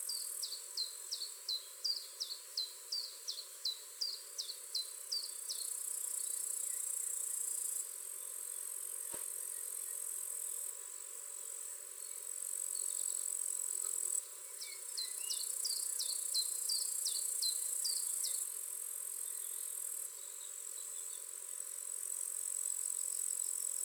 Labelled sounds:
Common Chiffchaff (Phylloscopus collybita)